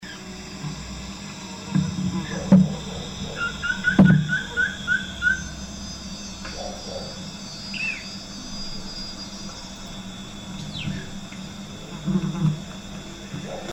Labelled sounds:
Wing-barred Piprites (Piprites chloris)
- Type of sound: song
- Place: Puerto Lopez, Rio Humea (meta), Colombia
- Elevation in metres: 100
- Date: 2010-10-12 08:59